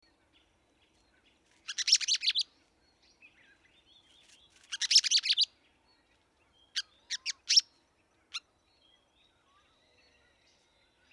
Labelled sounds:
African Paradise Flycatcher (Terpsiphone viridis)
- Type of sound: call, song
- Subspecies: ferreti
- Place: Awash National Park, Ethiopia
- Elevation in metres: 1000
- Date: 2014-12-24 07:10
- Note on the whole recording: calls and some song from the same bird as in XC278204